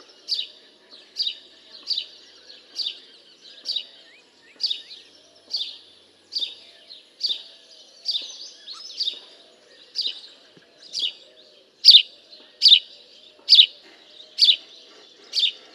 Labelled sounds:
House Sparrow (Passer domesticus)
- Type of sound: call